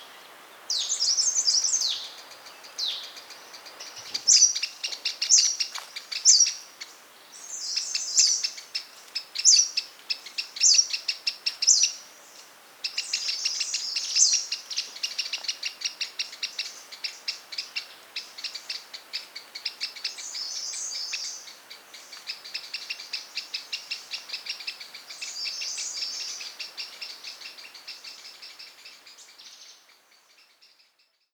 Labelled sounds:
Hill Prinia (Prinia superciliaris)